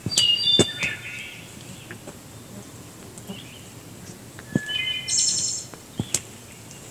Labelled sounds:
Wood Thrush (Hylocichla mustelina)
- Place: Milton, Regional Municipality of Halton, Ontario, Canada
- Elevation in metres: 320
- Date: 2021-05-15 18:30
- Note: Pls help ID. I did my best with the file, but almost seems it sounds different